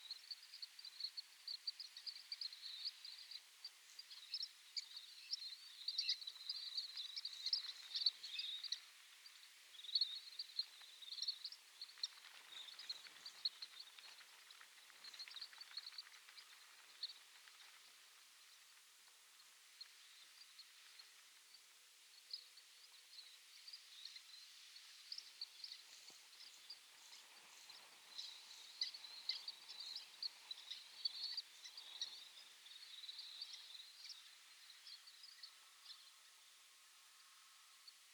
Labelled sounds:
Kentish Plover (Charadrius alexandrinus)
- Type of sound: call